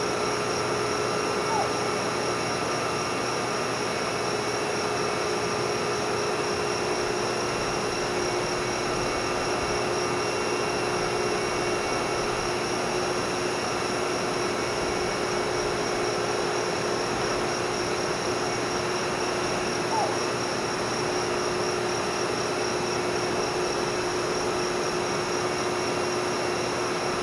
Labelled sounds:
Collared Scops Owl (Otus lettia)
- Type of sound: song
- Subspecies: glabripes
- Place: Taiwan, Tainan City
- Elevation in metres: 50
- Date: 2021-03-05 19:40